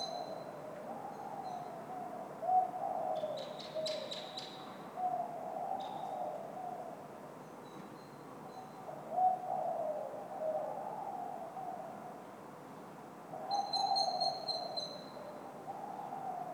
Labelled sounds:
Chinese Blackbird (Turdus mandarinus)